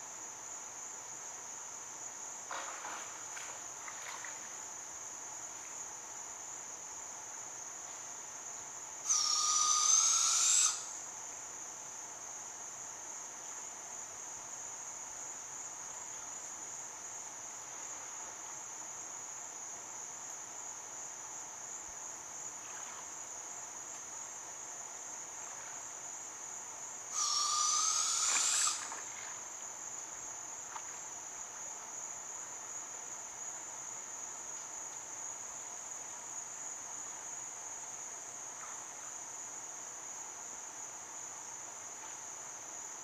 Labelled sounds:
Barred Owl (Strix varia)
- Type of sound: begging call